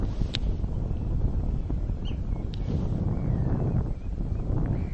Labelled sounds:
Marsh Sandpiper (Tringa stagnatilis)
- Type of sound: alarm call, call, flight call
- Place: Gmina Kęty (near Malec), Powiat oświęcimski, Małopolskie, Poland
- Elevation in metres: 260
- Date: 2021-05-03 18:40